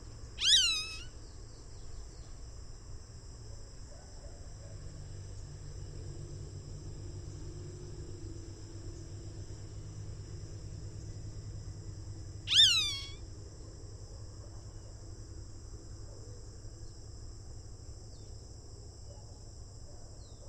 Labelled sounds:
Roadside Hawk (Rupornis magnirostris)
- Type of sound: call